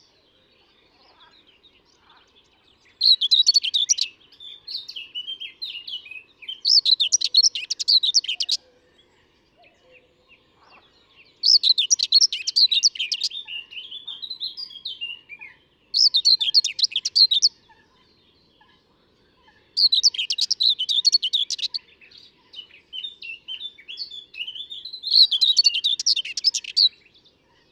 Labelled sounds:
Common Whitethroat (Curruca communis)
- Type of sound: song